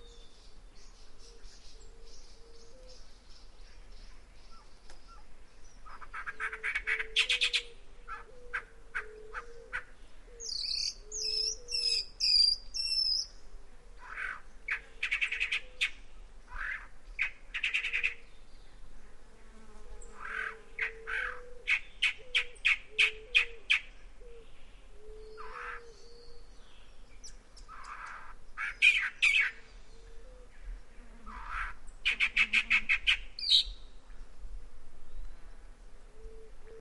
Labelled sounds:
Long-tailed Mockingbird (Mimus longicaudatus)
- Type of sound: song